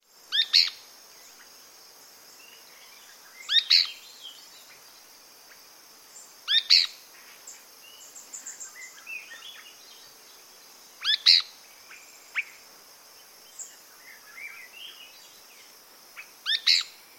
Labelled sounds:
Pale-breasted Spinetail (Synallaxis albescens)
- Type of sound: song
- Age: adult
- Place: Memorias del Bosque, Alejandría, Antioquia, Colombia
- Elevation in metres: 1700
- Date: 2020-03-28 08:18